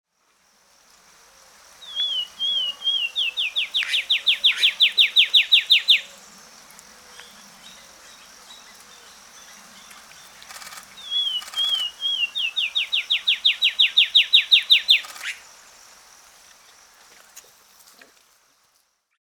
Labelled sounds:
Riverbank Warbler (Myiothlypis rivularis)
- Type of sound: canto
- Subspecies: rivularis
- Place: Proximidades do Rio Preto, Brazil
- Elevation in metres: 5
- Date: 2019-11-09 07:05